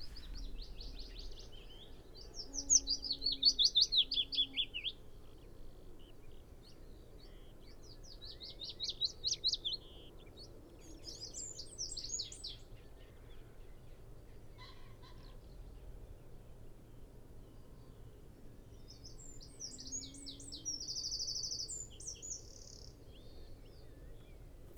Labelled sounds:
Willow Warbler (Phylloscopus trochilus)
- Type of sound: call, song
- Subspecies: trochilus
- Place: Ryedale District, (near West Lutton), North Yorkshire, England, United Kingdom
- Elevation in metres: 100
- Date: 2022-04-21 07:14